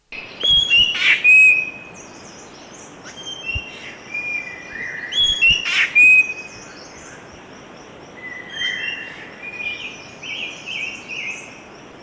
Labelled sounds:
Indochinese Green Magpie (Cissa hypoleuca)
- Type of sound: call
- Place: Bach Ma National Park, Vietnam
- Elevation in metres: 1000
- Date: 2000-04-27